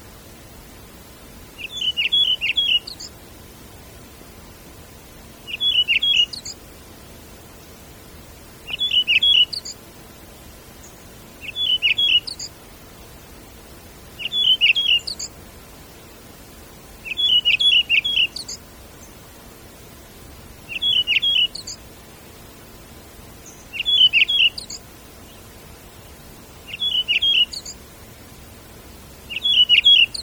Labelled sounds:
Chiguanco Thrush (Turdus chiguanco)
- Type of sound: song